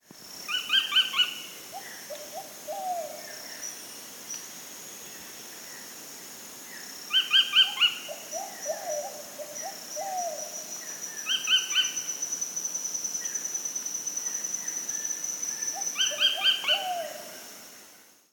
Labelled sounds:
Buff-throated Foliage-gleaner (Automolus ochrolaemus)
- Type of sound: song
- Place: Cabo Frio camp -- Biological Dynamics of Forest Fragments Project, Brazil
- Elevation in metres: 160
- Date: 2018-07-15 06:40